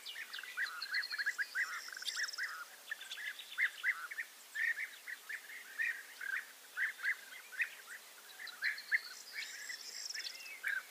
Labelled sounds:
European Bee-eater (Merops apiaster)